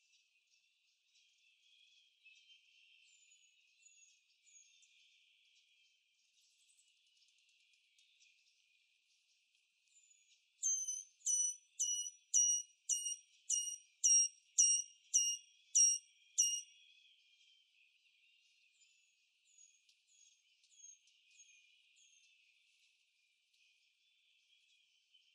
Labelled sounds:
Violet-crowned Hummingbird (Leucolia violiceps)
- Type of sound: song